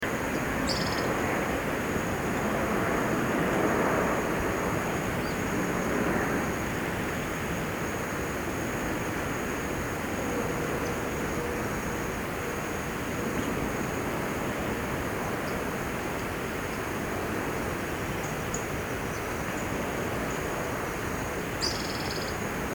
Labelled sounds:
Southern Bristle Tyrant (Pogonotriccus eximius)
- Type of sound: call
- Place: Misiones; Parque Nacional Iguazu, Argentina
- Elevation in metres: 190
- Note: Previously published on AVoCet as AV8016. Certainty: 100%. ID determined by: not specifically indicated; recordist normally sees birds recorded and indicates if any question; matches knowns. GPS: Google Earth. could be song